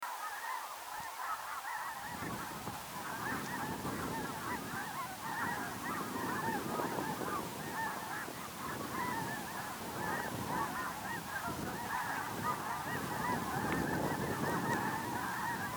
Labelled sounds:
Snow Goose (Anser caerulescens)
- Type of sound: call
- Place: John Martin Reservoir State Park (near Caddoa), Bent County, Colorado, United States
- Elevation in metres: 1200
- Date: 2014-02-21 16:18
- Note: The calls of a quite distant flock of thousands of roosting Snow Geese. Of interest to me is the double-banded nature of the calls (many birds involved); there seems to be a "high call" and a "low call."